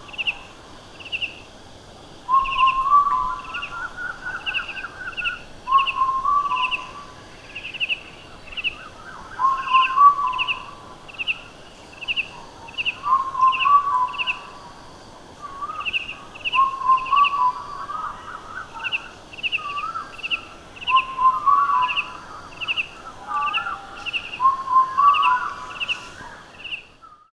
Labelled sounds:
Indian Cuckoo (Cuculus micropterus)
- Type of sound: song